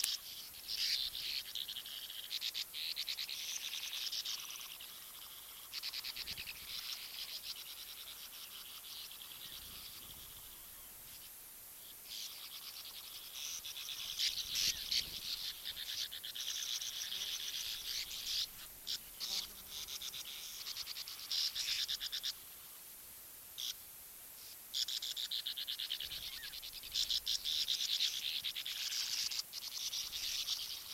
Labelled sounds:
Sand Martin (Riparia riparia)